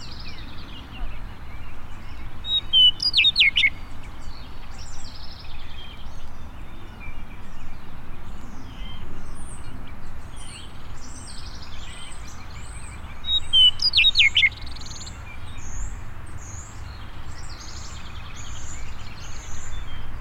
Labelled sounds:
Western Meadowlark (Sturnella neglecta)
- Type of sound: song